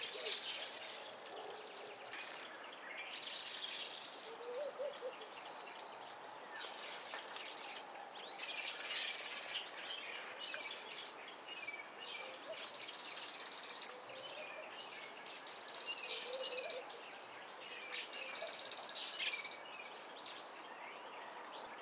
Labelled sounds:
African Firefinch (Lagonosticta rubricata)